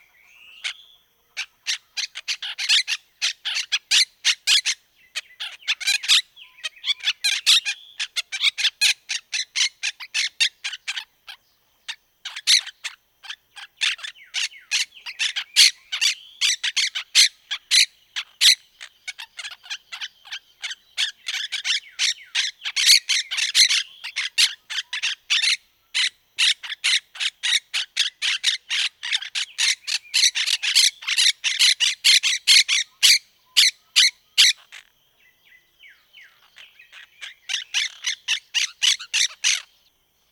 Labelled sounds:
Monk Parakeet (Myiopsitta monachus)
- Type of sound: call